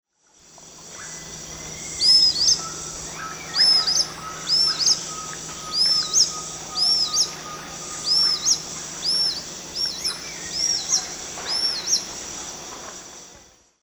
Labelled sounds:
Double-toothed Kite (Harpagus bidentatus)
- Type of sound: call
- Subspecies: bidentatus
- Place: Sucumbíos: 'La Selva Jungle Lodge', n bank Río Napo, Ecuador
- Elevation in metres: 220